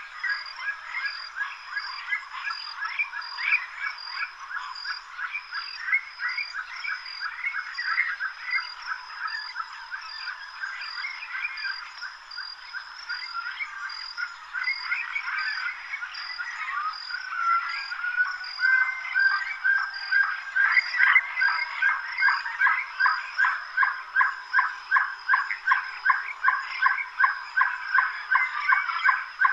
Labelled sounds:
Two-banded Puffbird (Hypnelus bicinctus)
- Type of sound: song